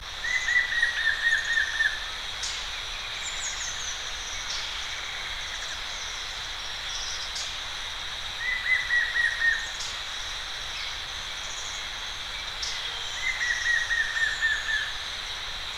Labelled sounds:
White-shouldered Fire-eye (Pyriglena leucoptera)
- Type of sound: song
- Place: Boa Nova humid area, Bahia, Brazil
- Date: 2004-02-06 07:00
- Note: ID certainty 90%. (Archiv. tape 308 side B track 32 seq. A)